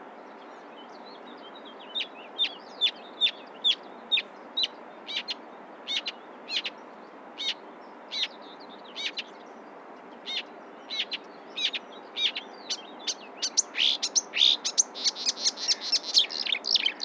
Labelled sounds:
Marsh Warbler (Acrocephalus palustris)
- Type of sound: song